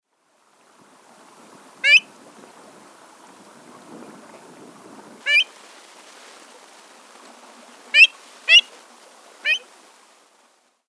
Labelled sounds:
Andean Avocet (Recurvirostra andina)
- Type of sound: song
- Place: Laguna Chaxa, Socaire, Antofogasta, II Region, Chile
- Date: 2001-07-26